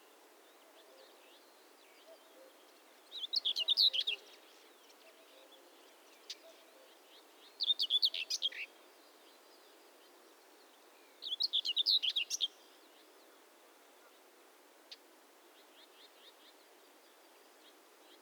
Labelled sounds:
Common Whitethroat (Curruca communis)